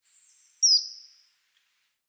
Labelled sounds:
Common Kingfisher (Alcedo atthis)
- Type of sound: flight call
- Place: Kreisfreie Stadt Karlsruhe (near Karlsruhe), Karlsruhe, Baden-Württemberg, Germany
- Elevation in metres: 110
- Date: 2021-08-21 21:00